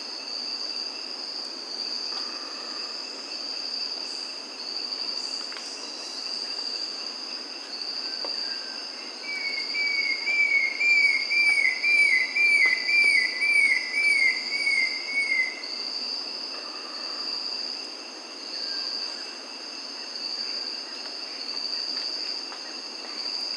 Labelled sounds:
Black-throated Antshrike (Frederickena viridis)
- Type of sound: song